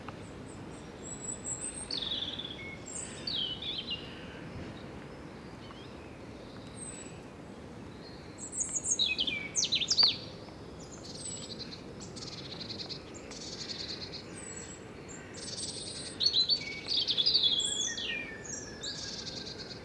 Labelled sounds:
European Robin (Erithacus rubecula)
- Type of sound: song
- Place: Marly-le-Roi, Yvelines, Île-de-France, France
- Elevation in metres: 130
- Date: 2018-03-17 09:00